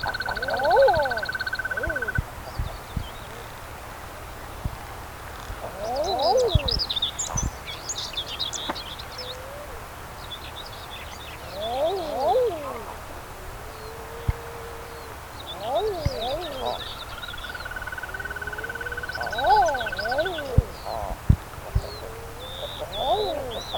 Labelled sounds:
Common Eider (Somateria mollissima)
- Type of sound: call
- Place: Falsterbo, Nabben, Sweden
- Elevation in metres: 2
- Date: 2010-05-20 06:33
- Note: Frog is calling nearby, and far away a seal is calling too